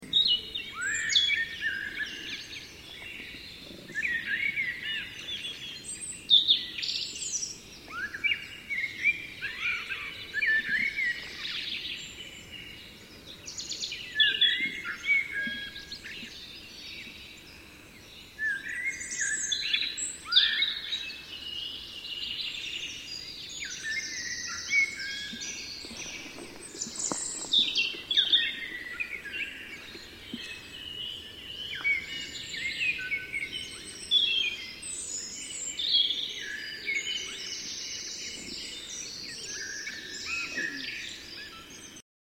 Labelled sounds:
Common Blackbird (Turdus merula)
- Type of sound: song
- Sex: male
- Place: Saint-Martin-d'Uriage, Isère, Auvergne-Rhône-Alpes, France
- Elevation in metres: 1100
- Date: 2019-03-24 07:00